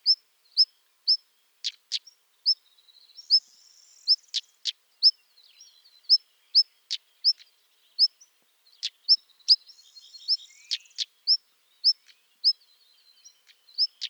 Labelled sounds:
European Stonechat (Saxicola rubicola)